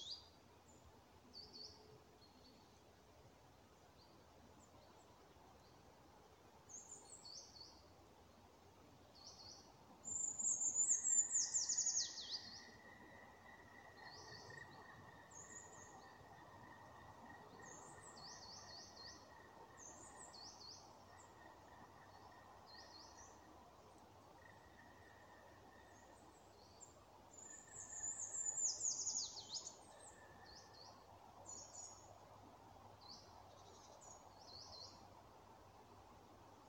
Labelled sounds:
Eurasian Treecreeper (Certhia familiaris)
- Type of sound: song